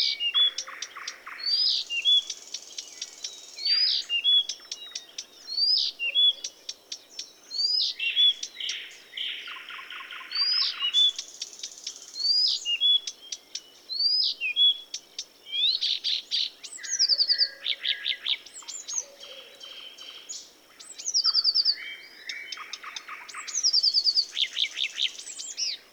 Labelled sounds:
Blyth's Reed Warbler (Acrocephalus dumetorum)